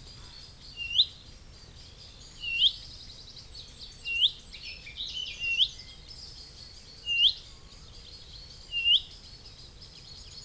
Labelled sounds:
Willow Warbler (Phylloscopus trochilus)